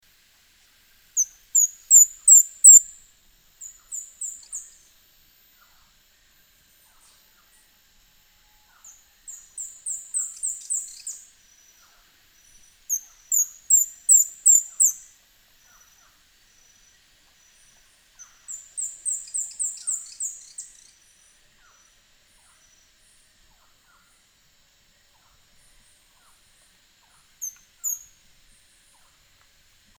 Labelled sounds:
Speckled Spinetail (Cranioleuca gutturata)
- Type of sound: song
- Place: El Para, east of Archidona, Napo, Ecuador
- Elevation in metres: 750
- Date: 2012-03-25 10:45